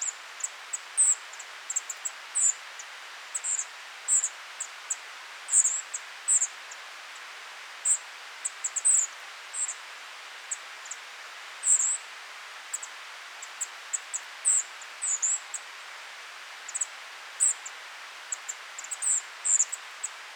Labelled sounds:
Madeira Firecrest (Regulus madeirensis)
- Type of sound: call